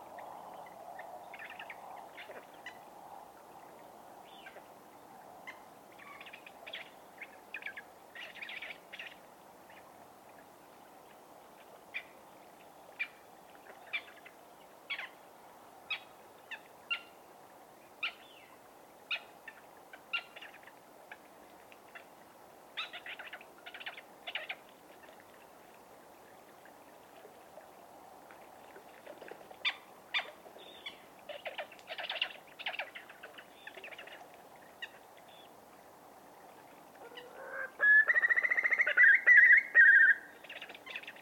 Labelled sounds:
Black-tailed Godwit (Limosa limosa)
- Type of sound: call